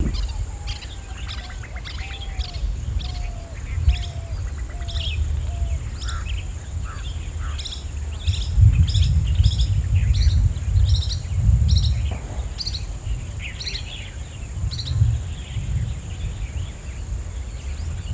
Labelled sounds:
Pied Kingfisher (Ceryle rudis)
- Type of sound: call, song
- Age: adult
- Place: Kattankulathur, Kanchipuram, Tamil Nadu, India
- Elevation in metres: 50
- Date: 2020-10-17 15:00